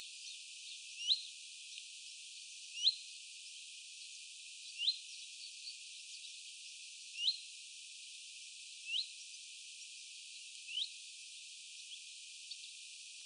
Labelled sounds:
Common Chiffchaff (Phylloscopus collybita)
- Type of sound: call
- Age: adult
- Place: Vega de Granada (near Chauchina), Granada, Andalusia, Spain
- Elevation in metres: 550
- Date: 2022-10-09 09:36